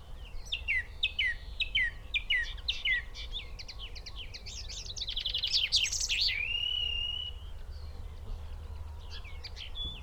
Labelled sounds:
Song Thrush (Turdus philomelos)
- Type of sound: song